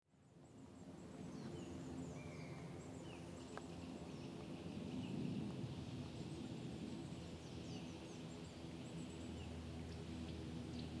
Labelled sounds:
Eurasian Bullfinch (Pyrrhula pyrrhula)
- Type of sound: call, flight call
- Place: Naturpark Stromberg-Heuchelberg, Baden-Württemberg, Germany
- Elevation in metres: 280
- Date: 2015-10-11
- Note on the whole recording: Coming closer, then perched in treetops, finally moving on. Morning, coniferous forest